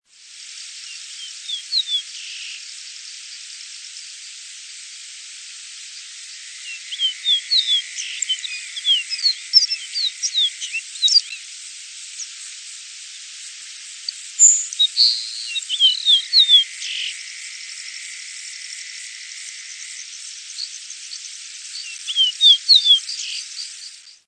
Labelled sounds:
Rufous-rumped Seedeater (Sporophila hypochroma)
- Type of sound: song
- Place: Arrocera Testa, San Javier, Santa Fe, Argentina
- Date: 2004-11-26